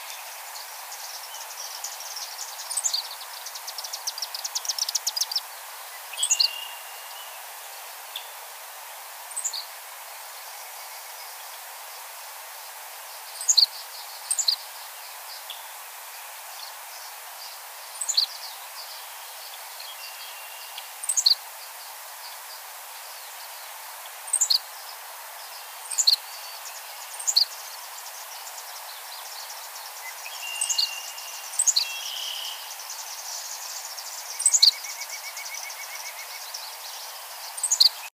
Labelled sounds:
Henslow's Sparrow (Centronyx henslowii)
- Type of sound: song